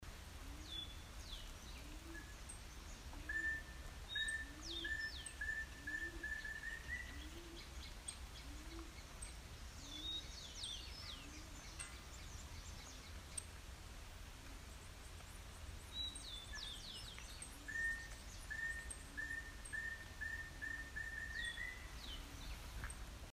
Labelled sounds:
Chestnut-naped Antpitta (Grallaria nuchalis)
- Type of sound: song
- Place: Jardín, Antioquia, Colombia
- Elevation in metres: 2900
- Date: 2017-07-22 07:00